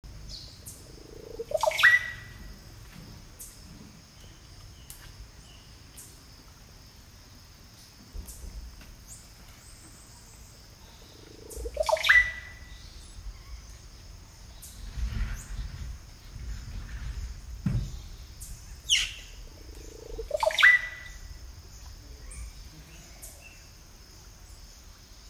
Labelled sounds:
Russet-backed Oropendola (Psarocolius angustifrons)
- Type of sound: call, song
- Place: Centro de Investigación y Conservación de Río Los Amigos (CICRA), Peru
- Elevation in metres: 260
- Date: 2018-08-15 16:00